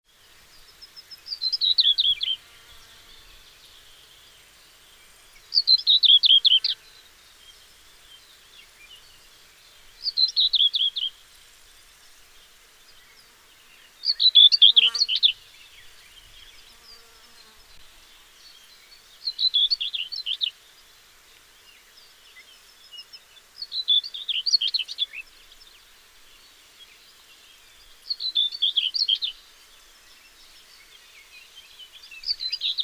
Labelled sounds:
Common Whitethroat (Curruca communis)
- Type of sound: flight call, song
- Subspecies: volgensis
- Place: Lazdijų seniūnija (near Virbalai), Lazdijų rajono savivaldybė, Alytaus apskritis, Lithuania
- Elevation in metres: 180
- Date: 2016-06-29 13:00